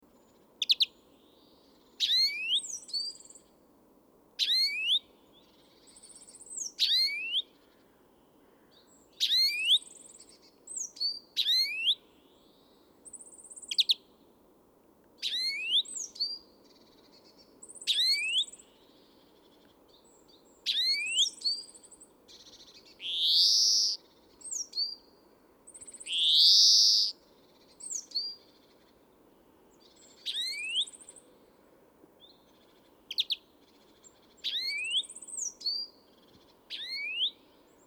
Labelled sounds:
European Greenfinch (Chloris chloris)
- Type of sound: call
- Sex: male
- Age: adult
- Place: Stange, Hedmark, Norway
- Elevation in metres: 150
- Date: 2021-02-21 15:28